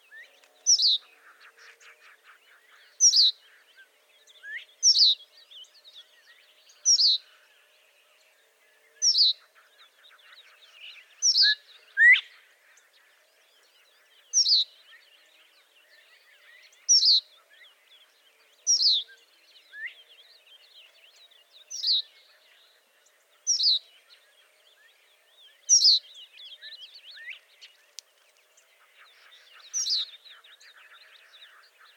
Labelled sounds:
Grey-crowned Yellowthroat (Geothlypis poliocephala)
- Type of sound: call
- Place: Las Coloradas Rd, Yucatan, Mexico
- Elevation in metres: 10
- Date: 2016-08-13 07:30